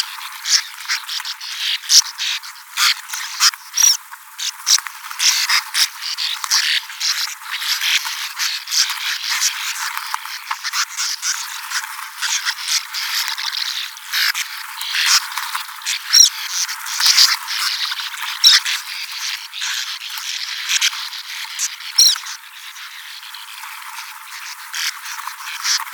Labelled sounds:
Pale Martin (Riparia diluta)